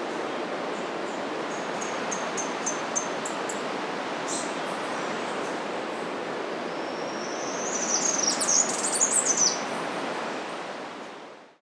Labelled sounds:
Three-striped Warbler (Basileuterus tristriatus)